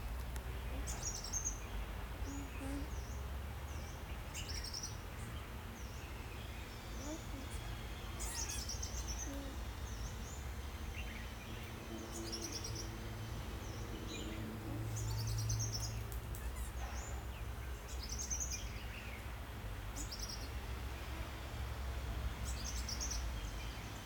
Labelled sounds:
Crimson Sunbird (Aethopyga siparaja)
- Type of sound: song
- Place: Viva Ville, Xishuangbanna, Yunnan, China
- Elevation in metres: 550
- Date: 2024-01-23 10:00